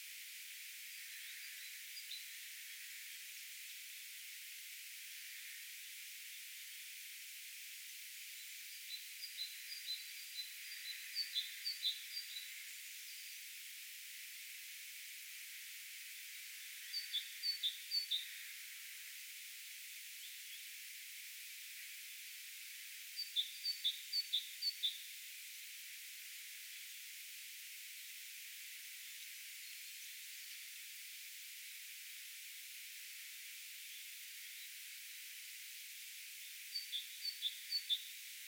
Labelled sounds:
Great Tit (Parus major)